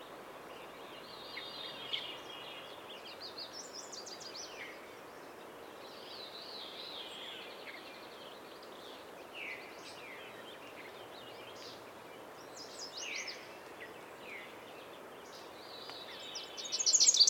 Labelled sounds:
Lazuli Bunting (Passerina amoena)
- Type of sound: song